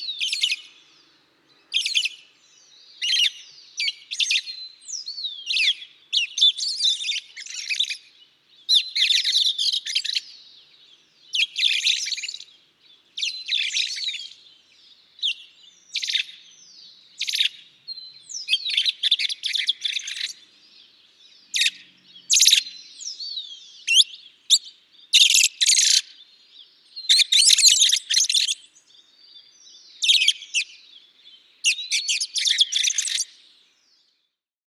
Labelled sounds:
Sooty Thrush (Turdus nigrescens)
- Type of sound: song